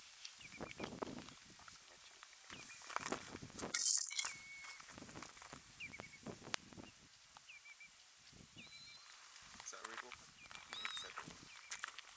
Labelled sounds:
Common Redshank (Tringa totanus)
- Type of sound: call, flight call
- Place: Swale District (near Oare), Kent, England, United Kingdom
- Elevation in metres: 0
- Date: 2020-07-31 12:30